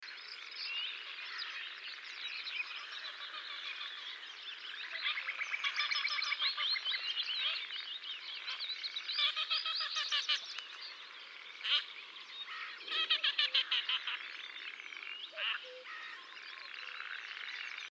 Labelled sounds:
Eurasian Teal (Anas crecca)
- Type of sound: begging call, flight call
- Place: Haaksbergen, Haaksbergen, Overijssel, Netherlands
- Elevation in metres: 40
- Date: 2017-06-05 07:50